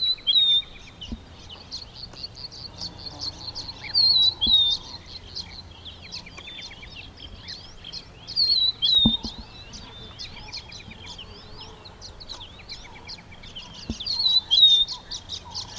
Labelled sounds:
Rufous-naped Lark (Mirafra africana)
- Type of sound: call